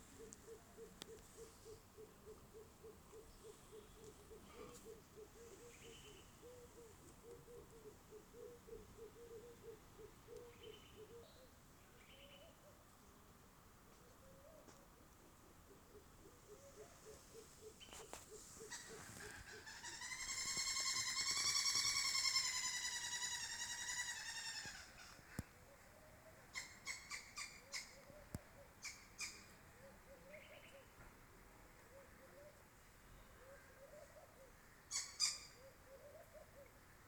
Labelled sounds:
Green Wood Hoopoe (Phoeniculus purpureus)